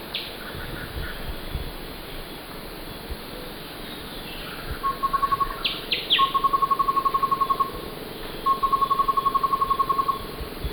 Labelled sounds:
Yellow-rumped Tinkerbird (Pogoniulus bilineatus)
- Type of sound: song